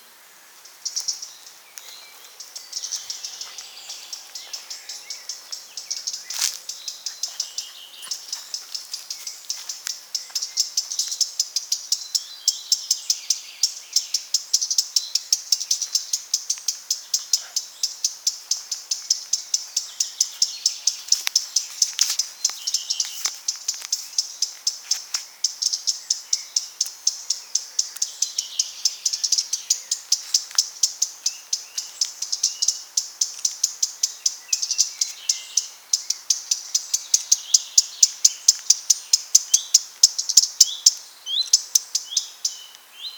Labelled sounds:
Common Redstart (Phoenicurus phoenicurus)